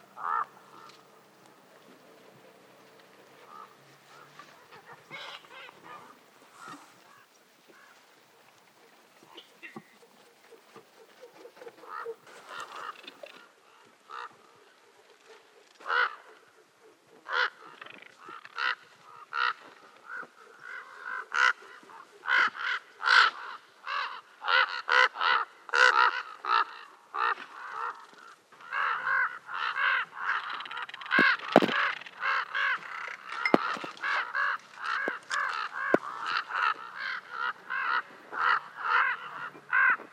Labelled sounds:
Crested Caracara (Caracara plancus)
- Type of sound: call